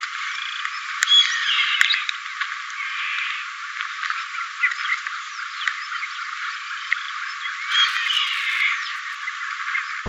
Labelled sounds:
Yellow-headed Caracara (Milvago chimachima)
- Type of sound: call
- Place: Bachaquero, Venezuela
- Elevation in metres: 0
- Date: 2011-03-14 10:30